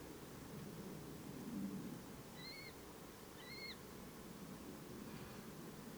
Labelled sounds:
Little Grebe (Tachybaptus ruficollis)
- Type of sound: nocturnal flight call
- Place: Kaltenwestheim, Germany
- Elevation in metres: 500
- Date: 2024-04-08 22:44